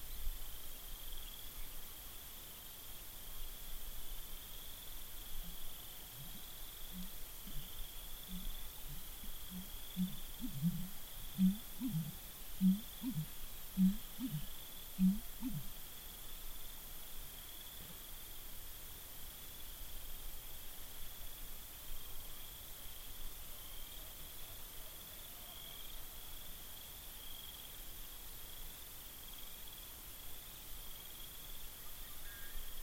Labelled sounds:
American Bittern (Botaurus lentiginosus)
- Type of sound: pump-er-lunk